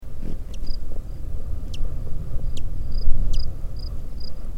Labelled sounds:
Broad-tailed Hummingbird (Selasphorus platycercus)
- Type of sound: call, wing whirr
- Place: BLM Rd 4742, Disappointment Valley, San Miguel County, Colorado, United States
- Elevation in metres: 1900
- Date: 2014-05-25 12:30